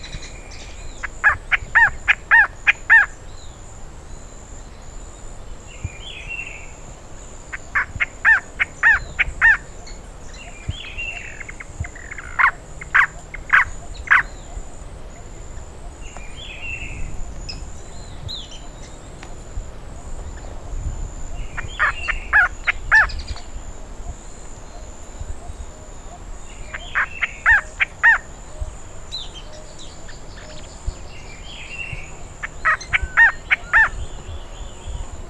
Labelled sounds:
Rio Branco Antbird (Cercomacra carbonaria)
- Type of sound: song
- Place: left bank of Rio Uraricuera, just east of BR-174, Roraima, Brazil
- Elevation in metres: 80
- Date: 2017-01-26 07:30